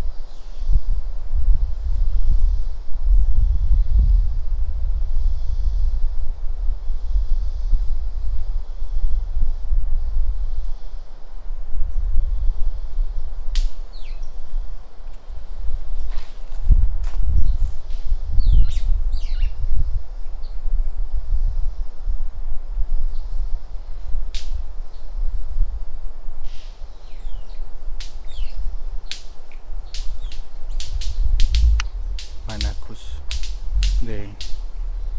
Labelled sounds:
White-collared Manakin (Manacus candei)